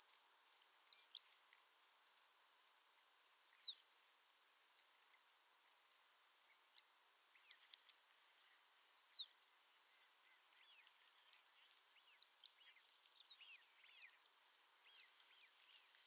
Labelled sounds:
Horned Lark (Eremophila alpestris)
- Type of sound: call, flight call
- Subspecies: flava
- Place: Baie d'Authie, France
- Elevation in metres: 0
- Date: 2018-12-28 09:30